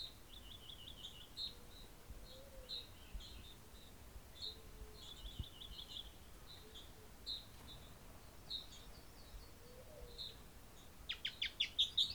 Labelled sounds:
Canyon Wren (Catherpes mexicanus)